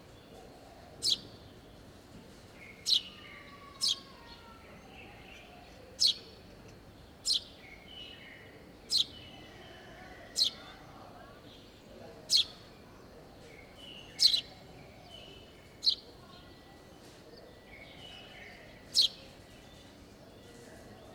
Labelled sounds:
Eurasian Tree Sparrow (Passer montanus)
- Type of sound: call